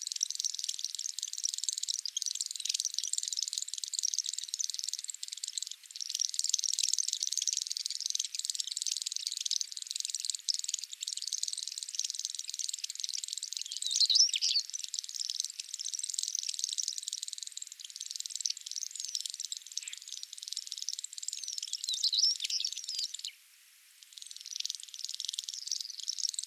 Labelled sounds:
Common Grasshopper Warbler (Locustella naevia)
- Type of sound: song